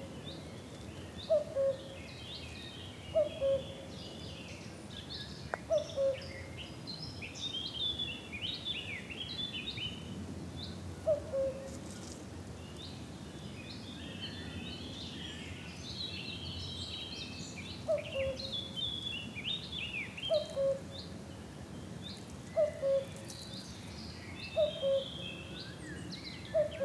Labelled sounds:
Common Cuckoo (Cuculus canorus)